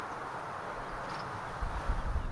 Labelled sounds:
European Serin (Serinus serinus)
- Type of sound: flight call
- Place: Hervester Bruch, Dorsten (Recklinghausen), Germany
- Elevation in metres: 30
- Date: 2022-04-16 10:40